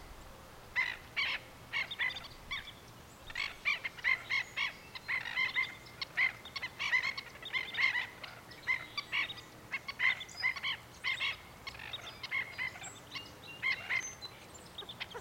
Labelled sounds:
Black-necked Stilt (Himantopus mexicanus)
- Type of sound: call